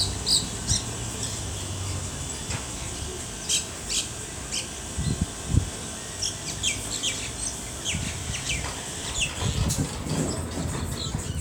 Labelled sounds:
Common Myna (Acridotheres tristis)